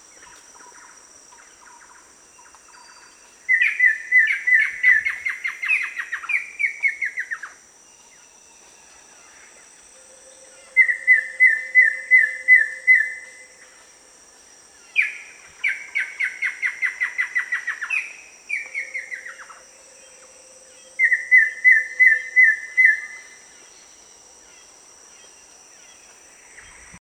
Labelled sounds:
White-lined Antbird (Myrmoborus lophotes)
- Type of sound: song